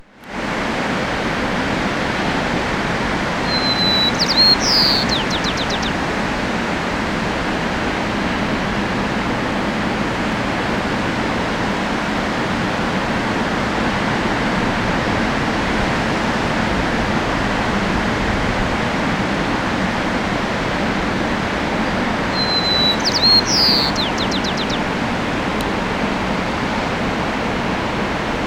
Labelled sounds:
White-crowned Sparrow (Zonotrichia leucophrys)
- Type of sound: song
- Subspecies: pugetensis
- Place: Face Rock State Park (near Bandon), Coos County, Oregon, United States
- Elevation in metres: 10
- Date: 2020-04-21 11:08